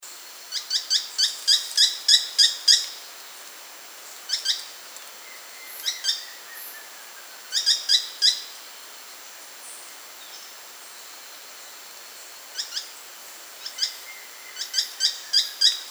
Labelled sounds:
Buff-throated Tody-Tyrant (Hemitriccus rufigularis)
- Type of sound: song?
- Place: Wildsumaco, 5km NW Guagua Sumaco, Napo, Ecuador
- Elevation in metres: 1400
- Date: 2012-06-12 07:41
- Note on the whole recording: There was some annoying inteference, I wonder if it was coming from my camera. Photo of the same bird: